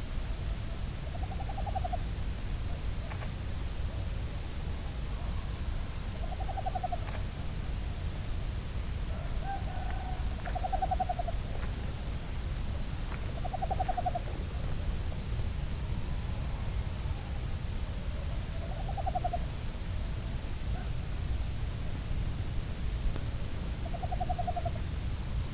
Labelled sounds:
Tropical Screech Owl (Megascops choliba)
- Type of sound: song